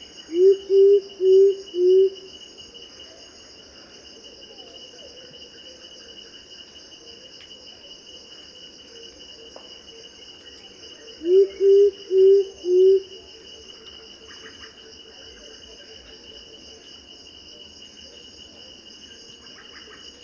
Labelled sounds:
Black-throated Coucal (Centropus leucogaster)
- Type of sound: song